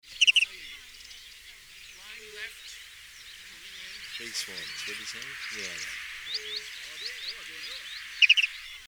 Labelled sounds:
Ruddy Turnstone (Arenaria interpres)
- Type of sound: flight call
- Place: Gmina Knyszyn (near Knyszyn-Zamek), moniecki, podlaskie, Poland
- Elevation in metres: 110
- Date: 2015-05-21 12:30